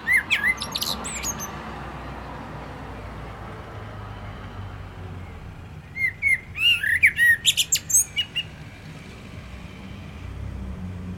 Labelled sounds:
Common Blackbird (Turdus merula)
- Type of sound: song